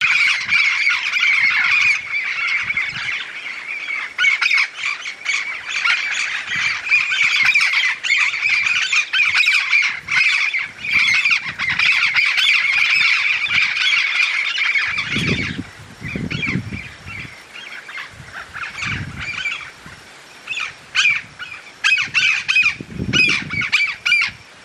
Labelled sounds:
Yellow-faced Parrot (Alipiopsitta xanthops)
- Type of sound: call
- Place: São Roque de Minas, Minas Gerais, Brazil
- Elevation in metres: 850
- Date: 2013-05-07 17:00
- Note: Bando com cerca de 30 indivíduos